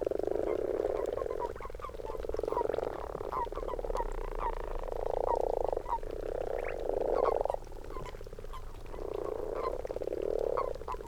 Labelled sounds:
Common Frog (Rana temporaria)
- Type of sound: advertisement call